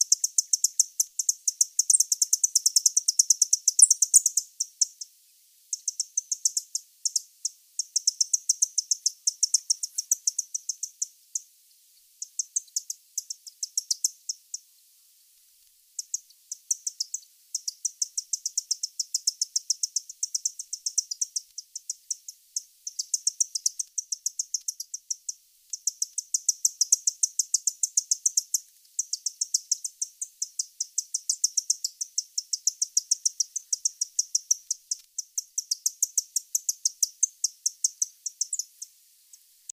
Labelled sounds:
Tumbes Sparrow (Rhynchospiza stolzmanni)
- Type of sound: alarm call?